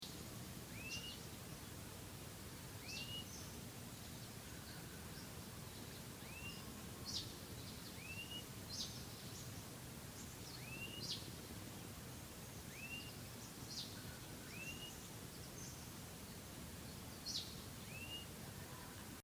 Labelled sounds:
Red-eared Firetail (Stagonopleura oculata)
- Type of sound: call
- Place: Korung National Park (near Canning Mills), Western Australia, Australia
- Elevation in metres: 180
- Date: 2013-02-16 09:00
- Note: Imitated whistle to call bird in. Call is typical of the species. Near outflow of reservoir where there is dense shrubs